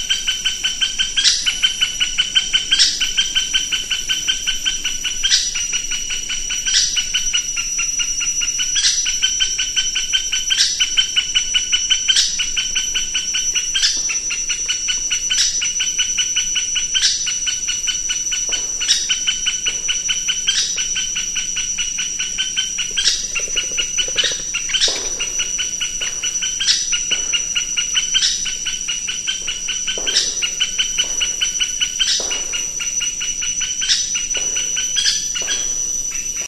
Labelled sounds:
Orange-backed Woodpecker (Reinwardtipicus validus)
- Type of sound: call